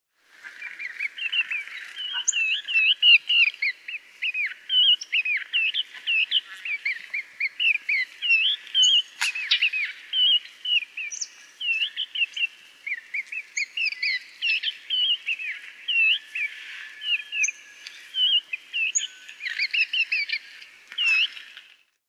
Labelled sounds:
Heuglin's White-eye (Zosterops poliogastrus)
- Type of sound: call
- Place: Dinsho Headquarters, Ethiopia
- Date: 2015-12-09 16:00